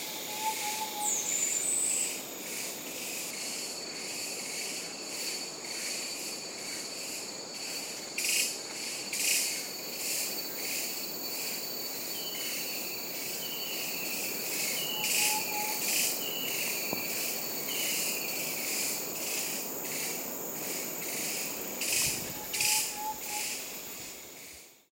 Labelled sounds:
Thrush-like Antpitta (Myrmothera campanisona)
- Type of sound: song